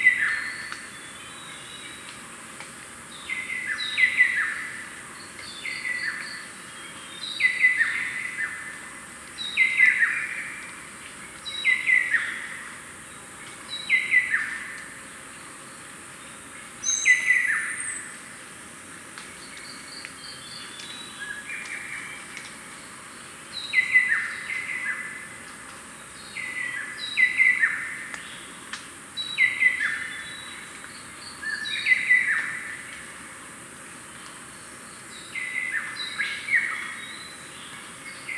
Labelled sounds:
Lesser Racket-tailed Drongo (Dicrurus remifer)
- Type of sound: call